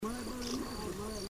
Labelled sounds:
Dusky Crag Martin (Ptyonoprogne concolor)
- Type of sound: call
- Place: amreli dam gujarat india, India
- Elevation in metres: 20
- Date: 2011-10-01